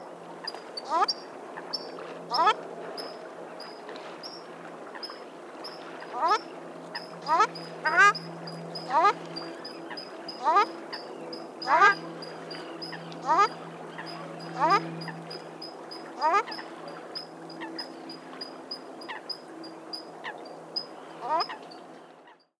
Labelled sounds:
Ruddy Shelduck (Tadorna ferruginea)
- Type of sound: call
- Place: Chablais de Cudrefin, VD, Switzerland
- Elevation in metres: 420
- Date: 2018-04-25 07:30
- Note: call of a pair